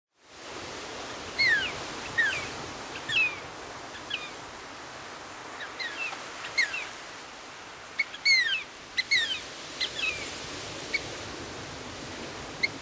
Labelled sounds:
Sooty Oystercatcher (Haematopus fuliginosus)
- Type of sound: call
- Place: Kitty Miller Bay, Phillip Island, Victoria, Australia
- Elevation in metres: 10
- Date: 2020-11-02 12:00
- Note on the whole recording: Near nest